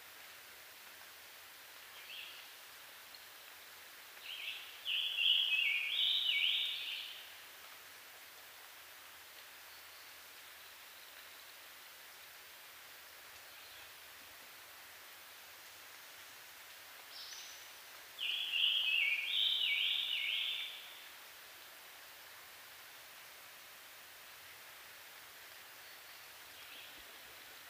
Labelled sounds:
Scarlet Tanager (Piranga olivacea)